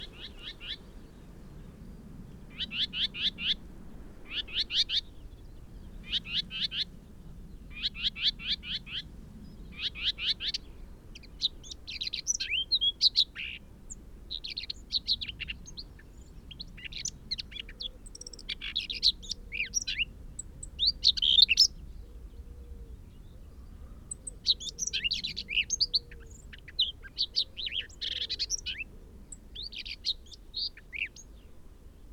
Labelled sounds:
Common Whitethroat (Curruca communis)
- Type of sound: call, song
- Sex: male
- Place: Ryedale District (near Helperthorpe), North Yorkshire, England, United Kingdom
- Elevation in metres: 80
- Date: 2014-05-07 07:15
- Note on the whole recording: Whitethroat song and call ... not filtered ... parabolic